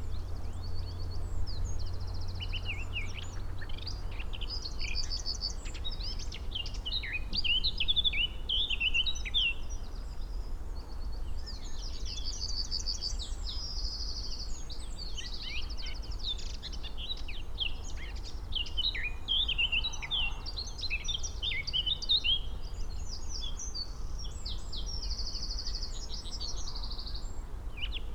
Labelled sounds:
Eurasian Blackcap (Sylvia atricapilla)
- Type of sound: song